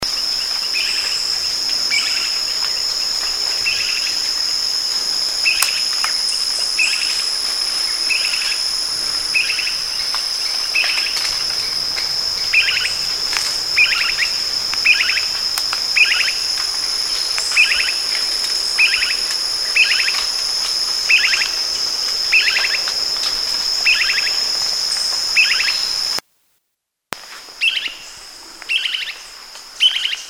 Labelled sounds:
Yellow-throated Flycatcher (Conopias parvus)
- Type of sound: song
- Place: Caracaraí, Roraima, Brazil
- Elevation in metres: 50
- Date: 2001-07-16 10:10
- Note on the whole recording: campinarana - first take natural, second after playback of single bird at top of 20m tree